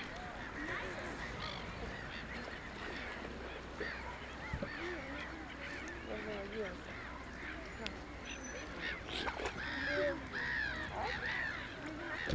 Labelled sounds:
Mute Swan (Cygnus olor)
- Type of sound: call